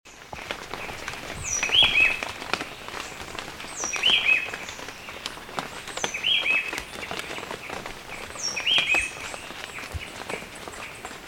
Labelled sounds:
Grey-breasted Wood Wren (Henicorhina leucophrys)
- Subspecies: leucophrys
- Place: PNN Cueva de los Guácharos, Colombia
- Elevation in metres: 1810
- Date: 2000-01-11